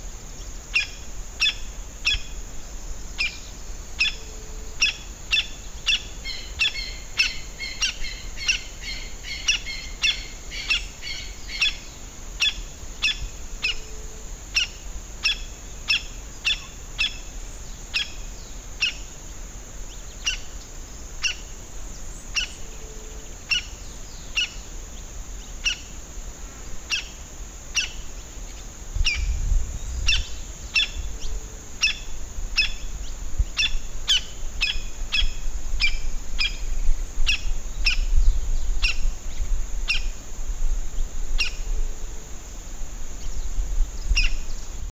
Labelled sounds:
Campo Flicker (Colaptes campestris)
- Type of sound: call